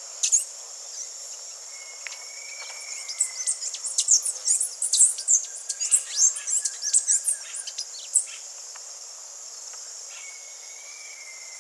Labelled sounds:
Swallow Tanager (Tersina viridis)